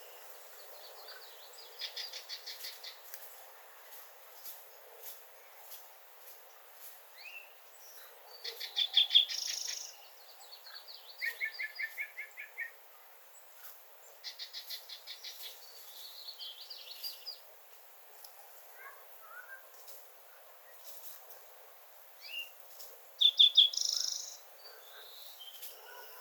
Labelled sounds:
Yellow-breasted Chat (Icteria virens)
- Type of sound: song